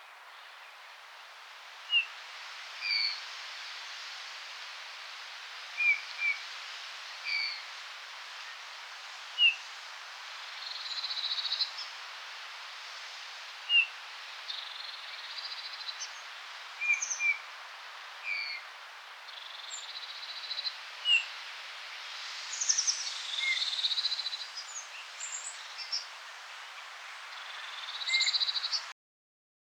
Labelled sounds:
Eurasian Bullfinch (Pyrrhula pyrrhula)